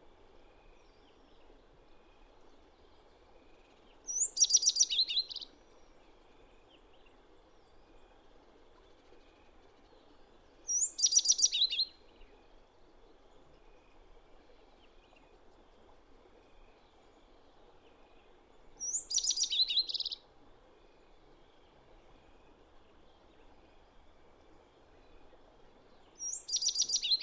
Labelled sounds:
Oaxaca Sparrow (Aimophila notosticta)
- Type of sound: song